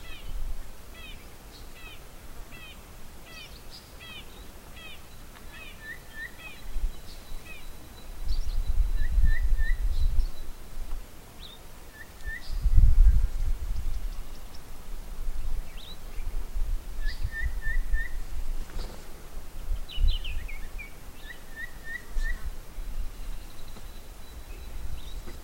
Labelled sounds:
Cape Batis (Batis capensis)
- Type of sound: call